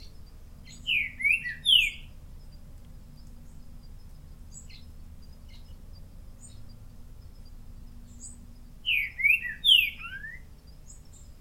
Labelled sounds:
Green-winged Saltator (Saltator similis)
- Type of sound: song
- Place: Botucatu, São Paulo, Brazil
- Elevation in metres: 850
- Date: 2018-07-27 07:30